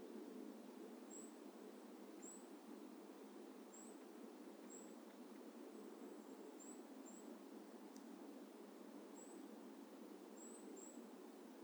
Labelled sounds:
Goldcrest (Regulus regulus)
- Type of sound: call